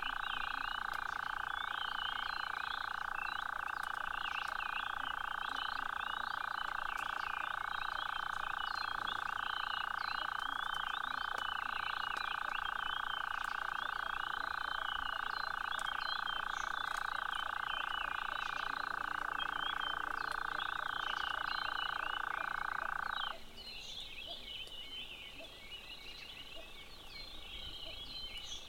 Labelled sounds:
Rufous-cheeked Nightjar (Caprimulgus rufigena)
- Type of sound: call